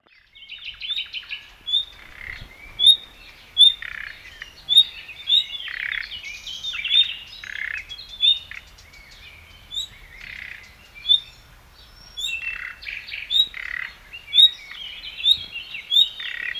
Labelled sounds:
Common Nightingale (Luscinia megarhynchos)
- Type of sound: alarm call, call
- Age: adult
- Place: Baix Llobregat (near Sant Boi de Llobregat), Barcelona, Catalunya, Spain
- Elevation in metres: 40
- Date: 2020-05-31 09:30
- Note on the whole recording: Reclamo de alarma. Lugar Riera Gasulla, zona densa de árboles y matorral frondoso, junto a una riera al lado deCan Carreres. La aplicación Birdnet me ha clarificado la especie porqué no reconocía este tipo de reclamo. Grabado con una Olympus LS P4 sin micro externo ni parábola